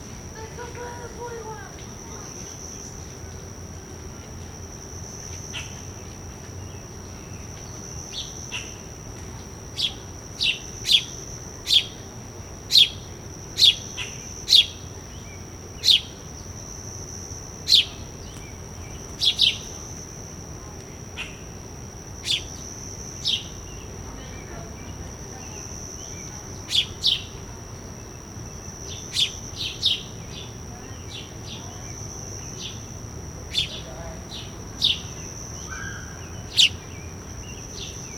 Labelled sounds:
House Sparrow (Passer domesticus)